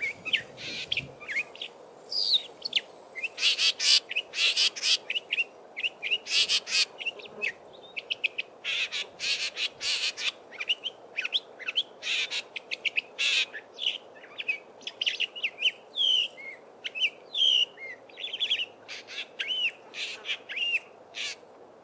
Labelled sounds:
Southern Fiscal (Lanius collaris)